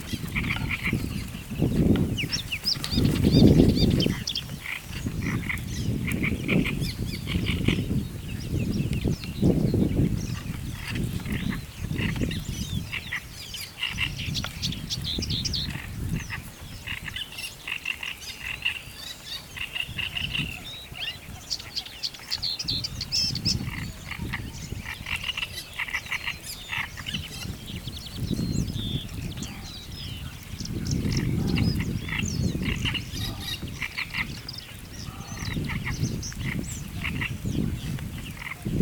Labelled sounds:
Great Reed Warbler (Acrocephalus arundinaceus)
- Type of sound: song